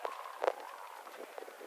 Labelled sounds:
Hooded Merganser (Lophodytes cucullatus)
- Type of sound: call, growl
- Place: Sandy Hook, Monmouth Co., NJ, United States
- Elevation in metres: 0
- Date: 2021-02-26 08:00